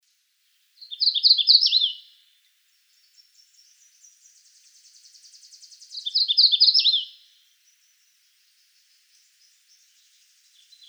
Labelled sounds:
Magnolia Warbler (Setophaga magnolia)
- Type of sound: song
- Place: Luyben Mainline Access Road, Liard Highway, British Columbia, Canada
- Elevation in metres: 600
- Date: 2014-06-16 08:06
- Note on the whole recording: Individual No 6 recorded at this location